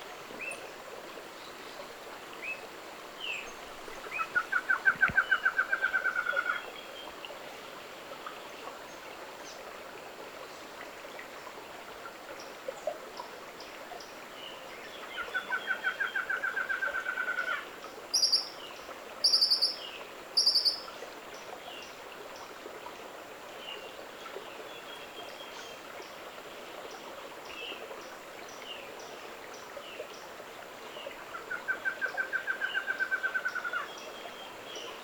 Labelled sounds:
Common Tody-Flycatcher (Todirostrum cinereum)
- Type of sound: song